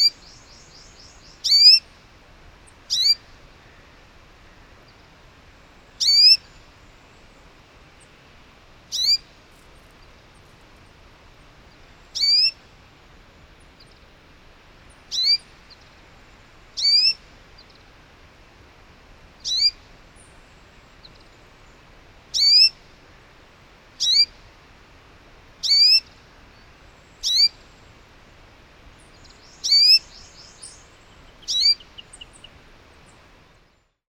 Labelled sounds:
Pink-browed Rosefinch (Carpodacus rodochroa)
- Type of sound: call